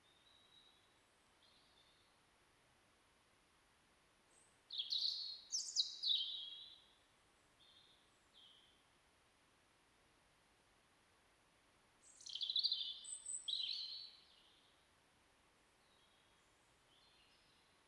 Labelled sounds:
European Robin (Erithacus rubecula)
- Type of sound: song